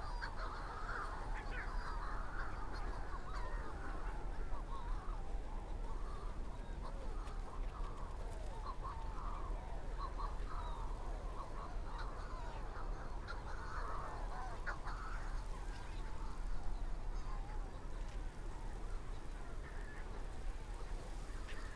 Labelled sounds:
Manx Shearwater (Puffinus puffinus)
- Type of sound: call